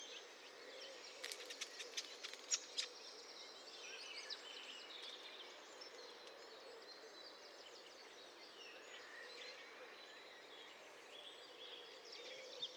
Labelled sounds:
Marsh Warbler (Acrocephalus palustris)
- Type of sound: alarm call, odd interaction call
- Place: Gif-sur-Yvette, Essonne, Île-de-France, France
- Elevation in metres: 60
- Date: 2020-05-22 05:30